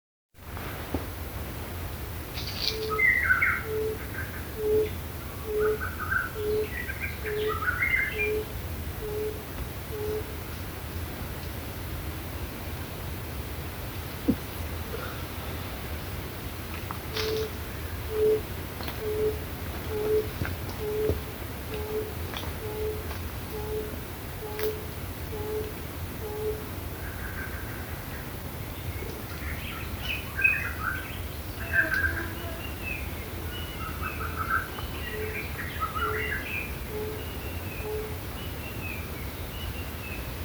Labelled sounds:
Hairy-breasted Barbet (Tricholaema hirsuta)
- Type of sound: song
- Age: adult
- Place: Minziro, Missenyi, Kagera Region, Tanzania
- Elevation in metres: 1200
- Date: 2021-07-30 17:30
- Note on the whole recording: The bird was sitting at the top of the canopy